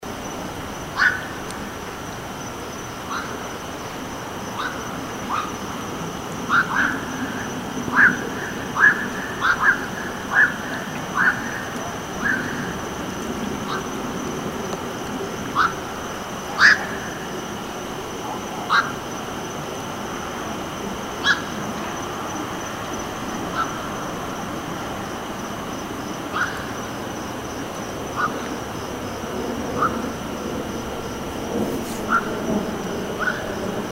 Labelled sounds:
Black-crowned Night Heron (Nycticorax nycticorax)
- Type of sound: call
- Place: Sugarbush Dr, Holiday, Pasco, Florida, United States
- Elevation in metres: 0
- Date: 2013-04-04 20:00
- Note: Two birds circling round the lake and peninsula